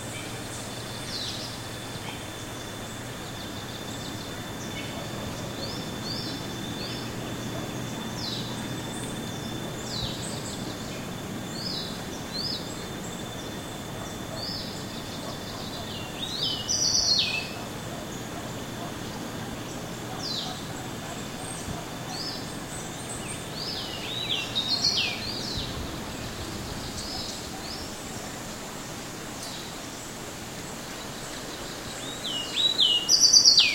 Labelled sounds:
Elegant Tit (Pardaliparus elegans)
- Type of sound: song
- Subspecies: albescens
- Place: Negros; Mt. Canlaon, Philippines
- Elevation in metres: 900
- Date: 2010-04-29
- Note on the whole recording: Previously published on AVoCet as AV10716. Certainty: 100%. ID determined by: not specifically indicated; recordist normally sees birds recorded and indicates if any question. GPS: estimate from Google Earth